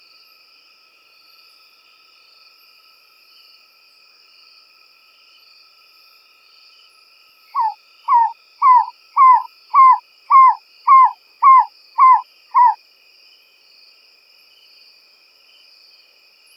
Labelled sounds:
African Barred Owlet (Glaucidium capense)
- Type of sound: song